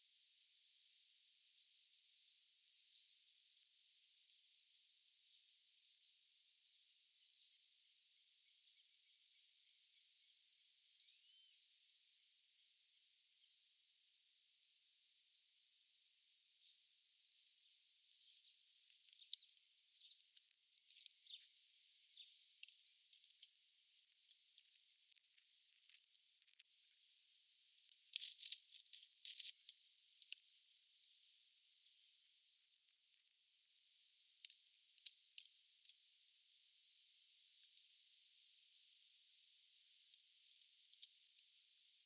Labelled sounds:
White-crested Tyrannulet (Serpophaga subcristata)
- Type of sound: song
- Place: Parque Ecologico do Tiete, Guarulhos, São Paulo, Brazil
- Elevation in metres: 750
- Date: 2016-11-10 14:20
- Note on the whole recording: Recording filtered for clarity. Dueting birds singing from canopy of mid-sized trees in park above picnic area with no understory. Appeared to be a plain grayish tyrannulet. Plumage features of upperparts not seen well. Identified to species by comparing songs of tyrannulets on Xeno-Canto .org